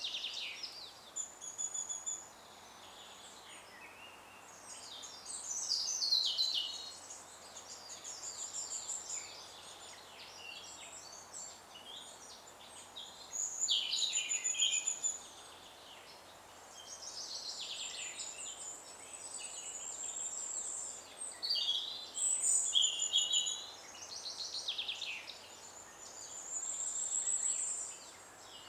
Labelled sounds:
European Robin (Erithacus rubecula)
- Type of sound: song